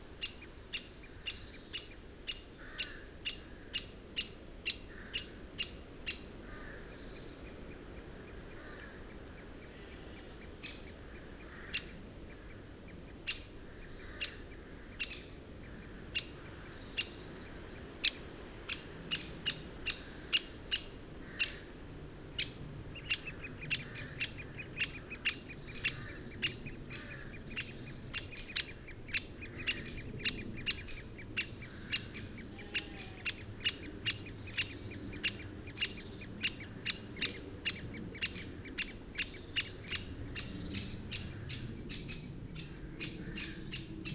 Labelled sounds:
Great Spotted Woodpecker (Dendrocopos major)
- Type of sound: alarm call